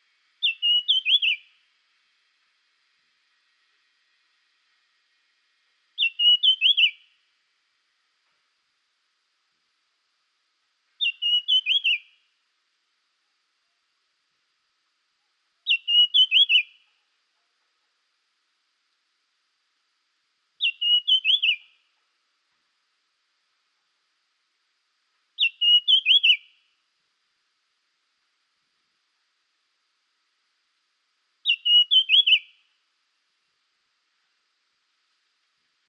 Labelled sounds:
Dusky Fulvetta (Schoeniparus brunneus)
- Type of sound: song